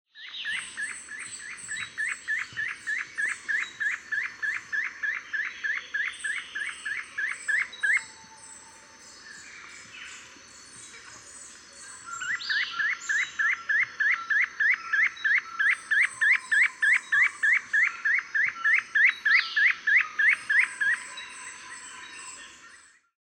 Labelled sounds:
Spotted Puffbird (Bucco tamatia)
- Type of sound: song
- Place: Chocopot, Paramaribo outskirts, Suriname
- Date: 2014-03-08 06:30